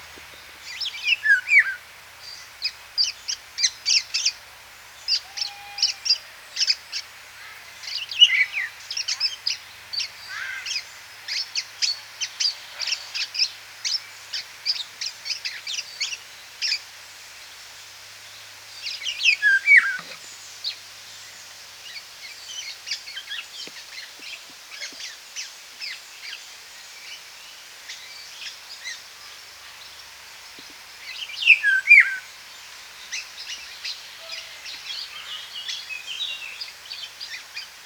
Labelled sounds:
Eurasian Golden Oriole (Oriolus oriolus)
- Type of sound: call, song
- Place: Hesse (near Frankfurt am Main), Darmstadt, Hessen, Germany
- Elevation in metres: 110
- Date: 2017-06-03 11:30
- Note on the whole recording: Same bird as in XC373633